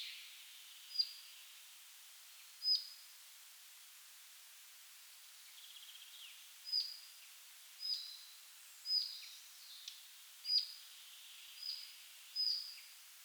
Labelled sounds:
Collared Flycatcher (Ficedula albicollis)